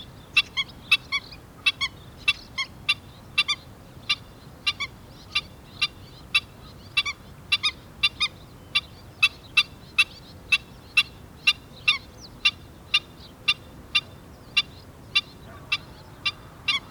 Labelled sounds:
Black-winged Stilt (Himantopus himantopus)
- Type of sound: alarm call